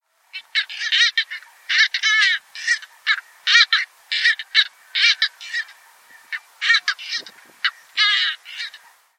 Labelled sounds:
White-bellied Bustard (Eupodotis senegalensis)
- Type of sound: call
- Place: Near Martindale, Eastern Cape, South Africa
- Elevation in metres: 240
- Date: 2021-08-21 09:32